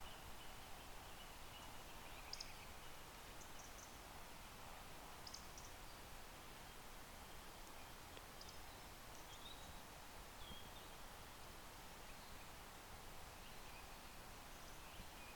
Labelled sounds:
Eurasian Woodcock (Scolopax rusticola)
- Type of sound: song
- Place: Landford, Wiltshire, England, United Kingdom
- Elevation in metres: 50
- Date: 2022-03-23 19:02